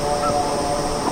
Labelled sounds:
Gurney's Eagle (Aquila gurneyi)
- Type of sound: flight call
- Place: Saporkren, Waigeo Selatan, Kabupaten Raja Ampat, Papua Barat, Indonesia
- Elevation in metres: 200
- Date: 2015-06-28 09:00
- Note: One calling over the road up to the Red BoP sites on Jun 28, a single weak note given several times, the first time I have heard this uncommon species vocalize. I managed to catch one single call on tape